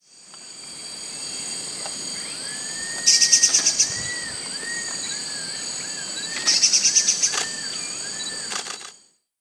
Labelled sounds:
Little Green Pigeon (Treron olax)
- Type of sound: song
- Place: Gunung Arong Forest Reserve, Mersing (near Endau), Johor, Malaysia
- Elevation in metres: 10
- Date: 2015-06-01 09:30